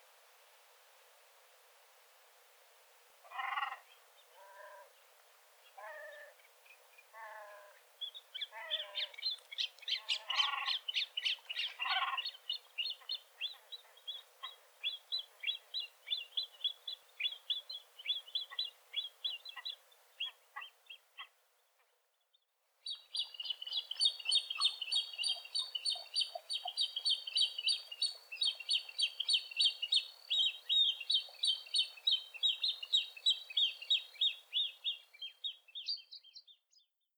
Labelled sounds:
Great Crested Grebe (Podiceps cristatus)